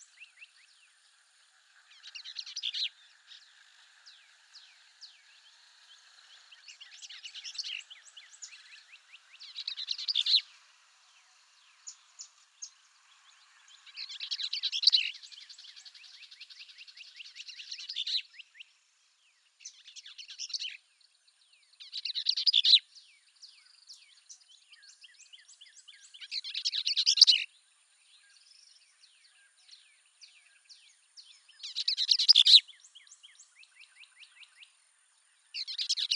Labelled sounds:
Bell's Vireo (Vireo bellii)
- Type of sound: song